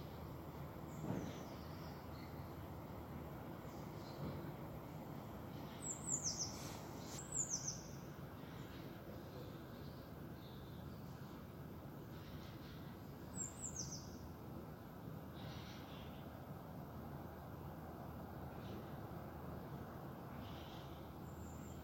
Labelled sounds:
Eurasian Blue Tit (Cyanistes caeruleus)
- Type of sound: song